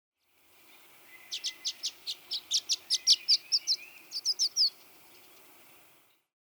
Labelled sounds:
Violet-green Swallow (Tachycineta thalassina)
- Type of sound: flight call
- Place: Cuyamaca Rancho State Park, San Diego County, California, United States
- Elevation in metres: 1400
- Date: 2012-03-15 15:31